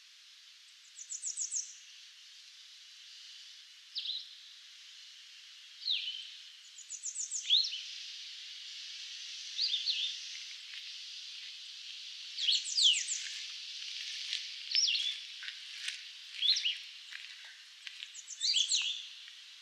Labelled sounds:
Blue-headed Vireo (Vireo solitarius)
- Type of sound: song